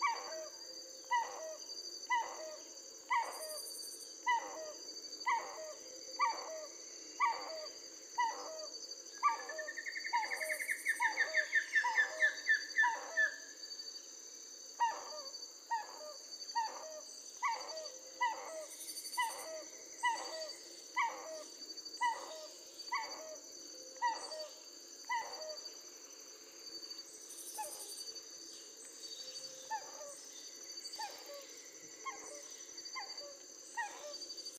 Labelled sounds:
Spix's Guan (Penelope jacquacu)
- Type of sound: call